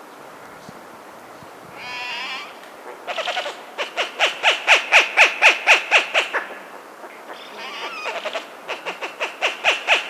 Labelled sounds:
Rufous-legged Owl (Strix rufipes)
- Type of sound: song